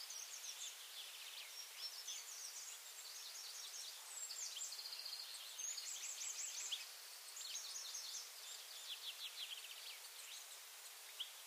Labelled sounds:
European Goldfinch (Carduelis carduelis)